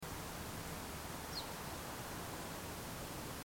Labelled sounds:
Ortolan Bunting (Emberiza hortulana)
- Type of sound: nocturnal flight call
- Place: Leno, Provincia di Brescia, Lombardia, Italy
- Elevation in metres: 70
- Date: 2021-09-04 01:00